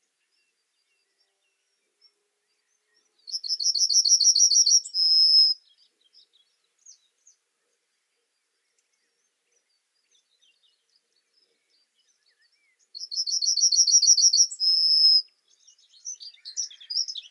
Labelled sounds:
Yellowhammer (Emberiza citrinella)
- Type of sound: song